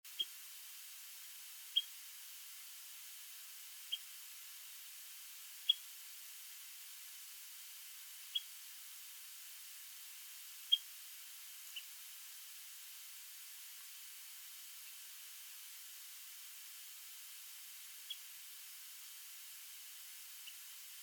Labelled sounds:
Alder Flycatcher (Empidonax alnorum)
- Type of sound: call
- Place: Machariapo Valley between Sepia and Sipla, Franz Tamayo, Bolivia
- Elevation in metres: 800
- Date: 2023-10-25 12:27